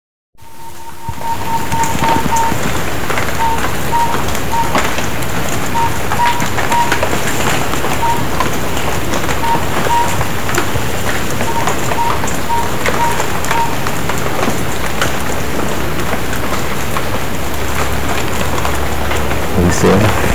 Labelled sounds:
Unspotted Saw-whet Owl (Aegolius ridgwayi)
- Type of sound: song
- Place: Volcan Irazu National Park, Costa Rica
- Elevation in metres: 3400
- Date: 2016-09-23 21:30